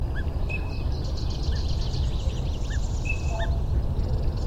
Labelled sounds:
Green-winged Teal (Anas carolinensis)
- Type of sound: call
- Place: Ciénegas del Lerma, México, Mexico
- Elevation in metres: 2600
- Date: 2015-06-21 08:00
- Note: used to register in ebird, Not a good recording